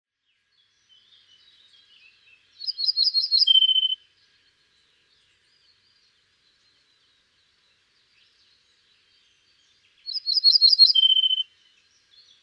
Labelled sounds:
Ortolan Bunting (Emberiza hortulana)
- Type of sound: song
- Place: Gmina Piątek (near Sypin), łęczycki, województwo łódzkie, Poland
- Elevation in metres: 100
- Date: 2018-05-20 09:00
- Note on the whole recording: same bird XC417760